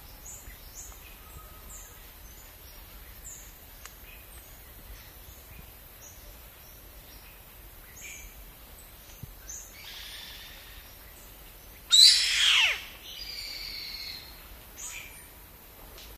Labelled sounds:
Yellow-headed Caracara (Milvago chimachima)
- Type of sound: call